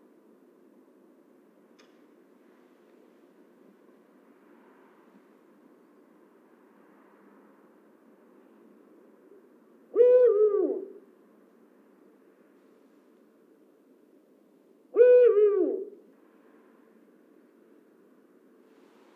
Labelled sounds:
Eurasian Eagle-Owl (Bubo bubo)
- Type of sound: song